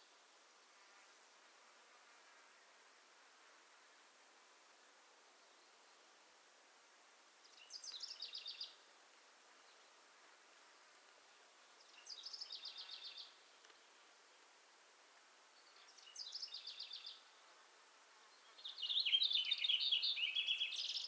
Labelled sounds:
Cassin's Finch (Haemorhous cassinii)